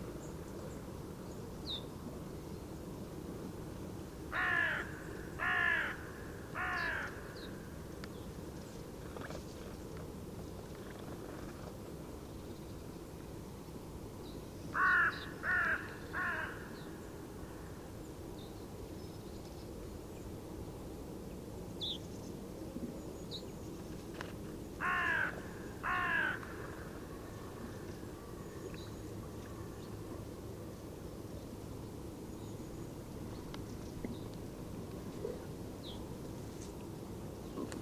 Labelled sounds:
Carrion Crow (Corvus corone)
- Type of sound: call